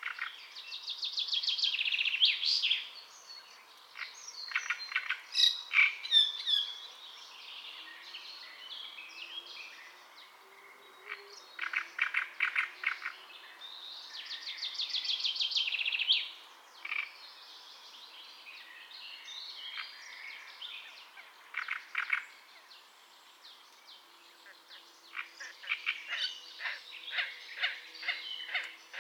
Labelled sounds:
Great Reed Warbler (Acrocephalus arundinaceus)